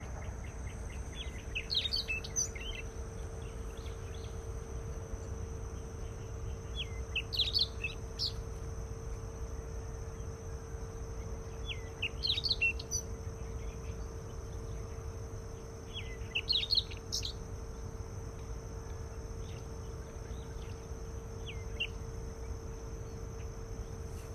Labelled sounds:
Siberian Rubythroat (Calliope calliope)
- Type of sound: song
- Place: Mabalacat City (near Mabalacat), Pampanga, Central Luzon, Philippines
- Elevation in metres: 160
- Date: 2019-12-22 07:00